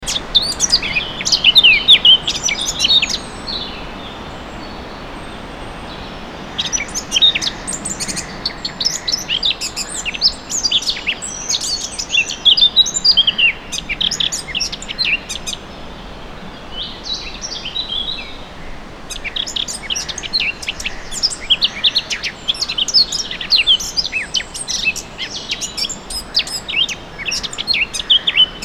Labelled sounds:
Eurasian Blackcap (Sylvia atricapilla)
- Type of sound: song
- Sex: male
- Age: adult
- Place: The Confluence Park (near Portet-sur-Garonne), Haute-Garonne, Occitanie, France
- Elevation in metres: 150
- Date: 2021-04-24 09:30